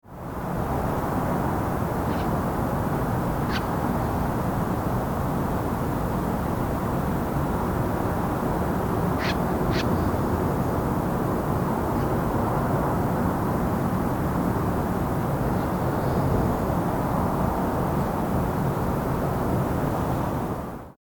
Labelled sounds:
Common Snipe (Gallinago gallinago)
- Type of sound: flight call, nocturnal flight call
- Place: Pihlajamäki, Helsinki, Uusimaa, Finland
- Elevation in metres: 40
- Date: 2019-08-23 04:33